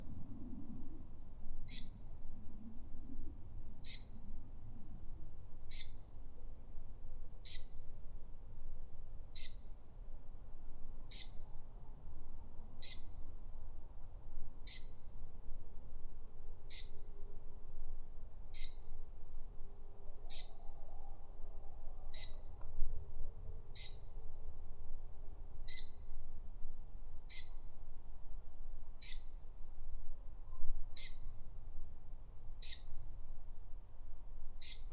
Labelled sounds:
Boreal Owl (Aegolius funereus)
- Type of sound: begging call
- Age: juvenile
- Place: Goleniowska Forest, Poland
- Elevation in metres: 30
- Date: 2022-05-29 22:00